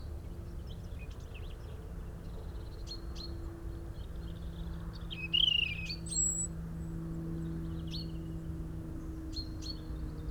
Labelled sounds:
European Robin (Erithacus rubecula)